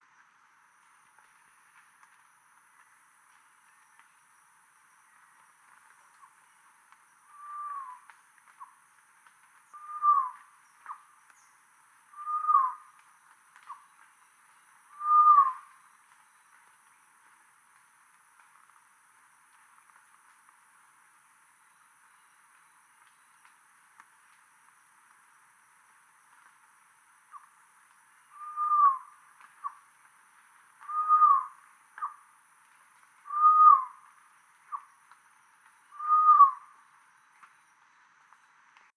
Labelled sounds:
Pavonine Quetzal (Pharomachrus pavoninus)
- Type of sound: song
- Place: Reserva Natural La Isla Escondida, Colombia
- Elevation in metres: 850
- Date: 2017-03-20 07:00